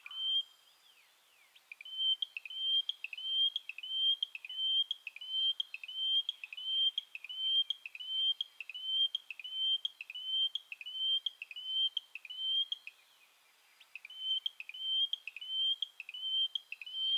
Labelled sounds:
Taiwan Bush Warbler (Locustella alishanensis)
- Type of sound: song